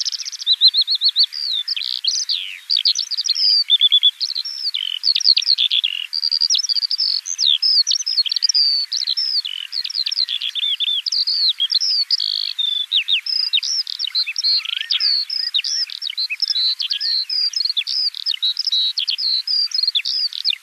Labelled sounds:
Eurasian Skylark (Alauda arvensis)
- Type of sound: song